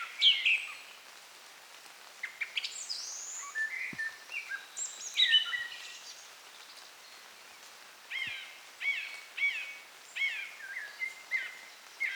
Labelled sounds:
Song Thrush (Turdus philomelos)
- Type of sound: song